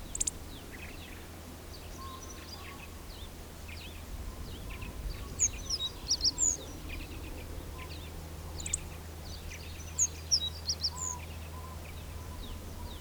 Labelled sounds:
Meadow Bunting (Emberiza cioides)